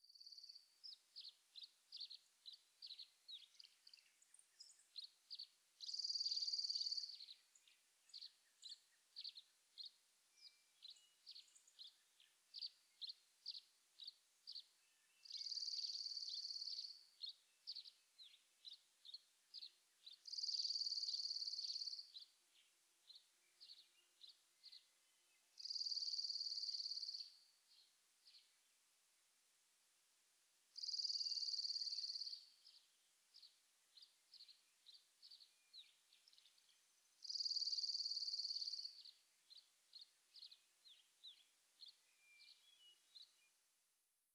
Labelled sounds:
Tree Swallow (Tachycineta bicolor)
- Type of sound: song
- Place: Unorganized Yukon (near Summit Roadhouse), Yukon, Yukon, Canada
- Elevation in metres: 700
- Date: 2018-06-18 4:45